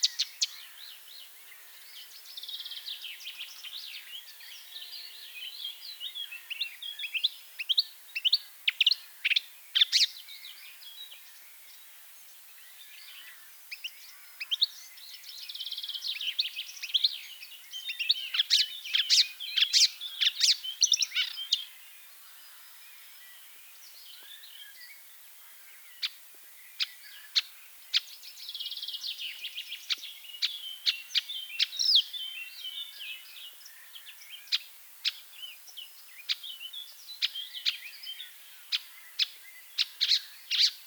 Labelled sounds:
Marsh Warbler (Acrocephalus palustris)